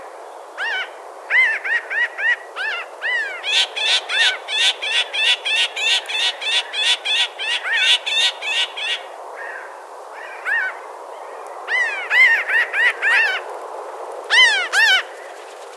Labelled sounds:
Pinyon Jay (Gymnorhinus cyanocephalus)
- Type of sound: begging call, call
- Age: adult
- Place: Texas Creek, Fremont County, Colorado, United States
- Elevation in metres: 1800
- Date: 2005-05-17 10:30
- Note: Most calls on this cut are of adults moving in a large flock. The insistent, repeated rising nasal screech in the middle of the cut was from a fully fledged, adult-looking bird, but it was displaying to a nearby bird, fluttering its wings as though begging for food